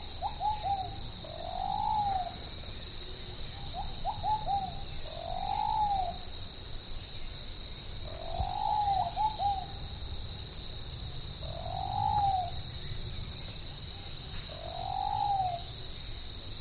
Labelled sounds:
Ruddy Pigeon (Patagioenas subvinacea)
- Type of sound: call?
- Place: Otanche, Boyacá, Otanche, La Ye, Serranía de las Quinchas, Colombia
- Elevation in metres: 1450
- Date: 2006-01-07 8:11
- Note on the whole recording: also songs